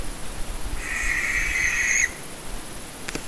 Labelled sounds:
Western Barn Owl (Tyto alba)
- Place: FOREST(-LEZ-FRASNES) Rue Artimont (near Frasnes-lez-Anvaing), Hainaut, Wallonie, Belgium
- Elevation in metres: 40
- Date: 2020-08-12 22:30